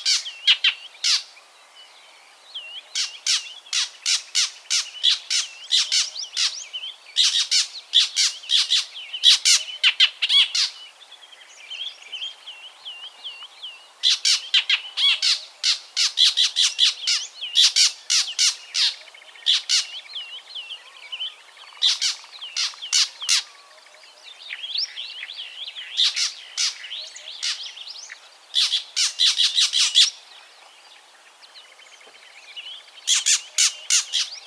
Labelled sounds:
Fork-tailed Drongo (Dicrurus adsimilis)
- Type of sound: call